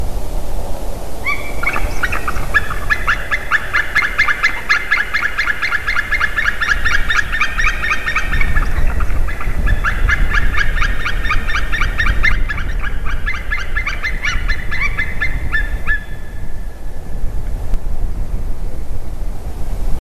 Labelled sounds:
White-tailed Eagle (Haliaeetus albicilla)
- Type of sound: duet, song
- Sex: female, male
- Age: adult
- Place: Vecpils pagasts, Durbe Municipality, Latvia
- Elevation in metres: 70
- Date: 2021-02-16 11:36
- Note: The eagle couple sing a territorial song together near their nest. The female's voice has lower pitch than the male's. (The female is a mezzo soprano or even alto while the male is a tenor.) Recording is made with a video camera placed at the nest of a white-tailed sea eagle at the altitude of about 25 m above ground. Recording is not modified in any way. The microphone is placed under the nest. Habitat is a mixed forest with broadleaved and coniferous trees with some wetland